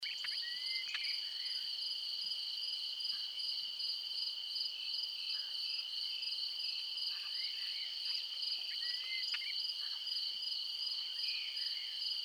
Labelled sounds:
Hooded Oriole (Icterus cucullatus)
- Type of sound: call, dawn song
- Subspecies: nelsoni
- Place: Portal, Arizona, United States
- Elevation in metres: 1400
- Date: 2015-07-04 04:43